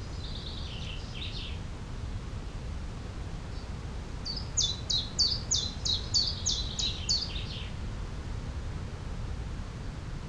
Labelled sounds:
Common Chiffchaff (Phylloscopus collybita)
- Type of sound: song